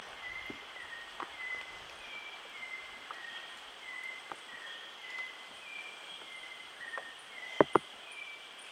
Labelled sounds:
Cocoa Thrush (Turdus fumigatus)
- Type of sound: song
- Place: Montsinéry-Tonnegrande, Rivière des Cascades, French Guiana
- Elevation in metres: 10
- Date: 2018-11-01 09:00